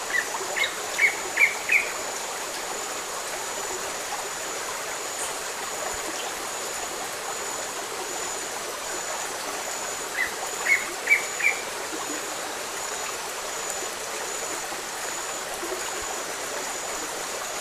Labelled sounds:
Black Antbird (Cercomacroides serva)
- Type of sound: song